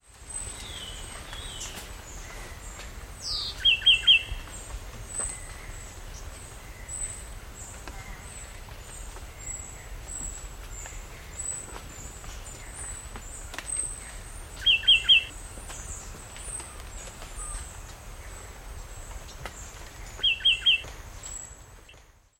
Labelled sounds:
White-breasted Wood Wren (Henicorhina leucosticta)
- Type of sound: song
- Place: Rio Grande forest reserve, Bolívar, Venezuela
- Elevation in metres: 160
- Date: 2015-02-01 00:00